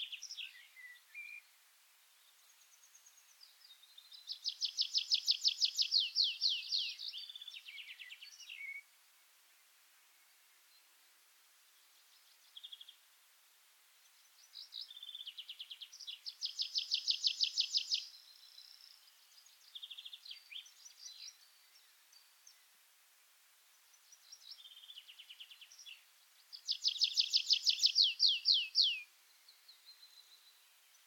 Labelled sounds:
Tree Pipit (Anthus trivialis)
- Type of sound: song